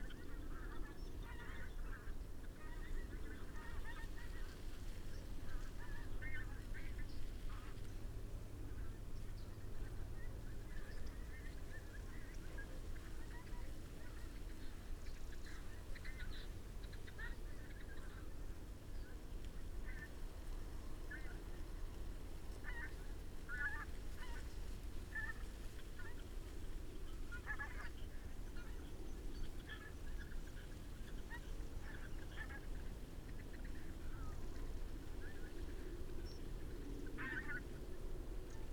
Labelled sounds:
Pink-footed Goose (Anser brachyrhynchus)
- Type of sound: call, flight call, wing beats
- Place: Ryedale District, (near West Lutton), North Yorkshire, England, United Kingdom
- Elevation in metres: 100
- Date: 2019-11-25 08:44